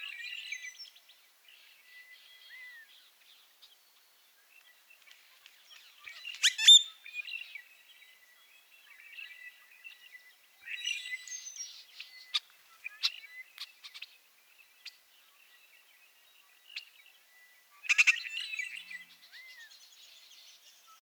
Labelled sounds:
Great-tailed Grackle (Quiscalus mexicanus)
- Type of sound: song